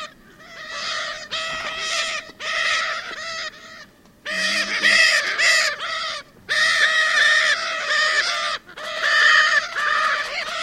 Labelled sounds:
Lear's Macaw (Anodorhynchus leari)
- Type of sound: call